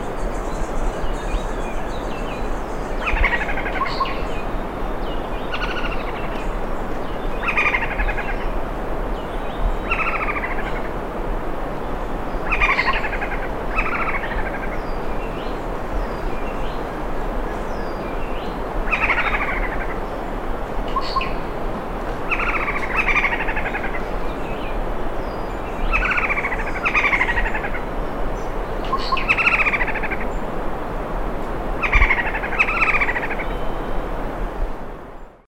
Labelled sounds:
Golden-headed Quetzal (Pharomachrus auriceps)
- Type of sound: call